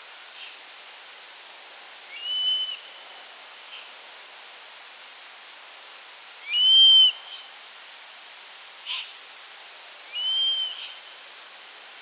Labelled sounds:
Eurasian Stone-curlew (Burhinus oedicnemus)